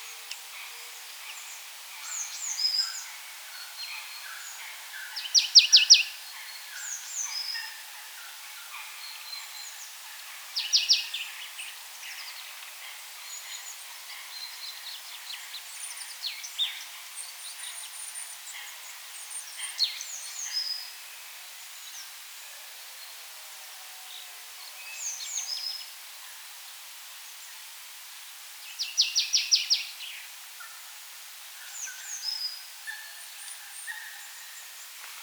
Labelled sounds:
Marsh Tit (Poecile palustris)